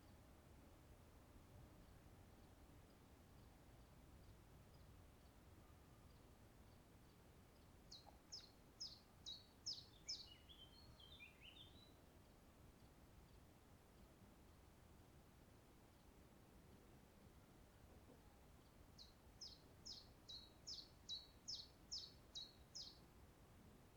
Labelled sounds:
Common Chiffchaff (Phylloscopus collybita)